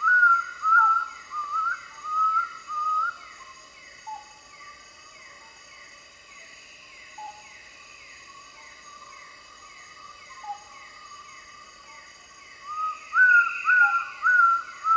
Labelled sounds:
Oriental Bay Owl (Phodilus badius)
- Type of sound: song